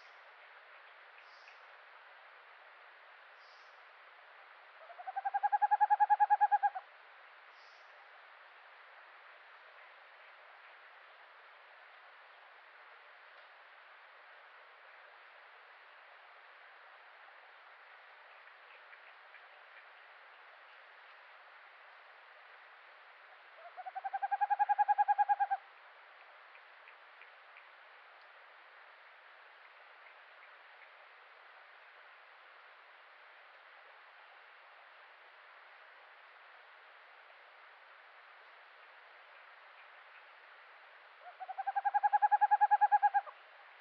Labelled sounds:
'Santa Marta' Screech-Owl (Megascops sp)
- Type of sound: song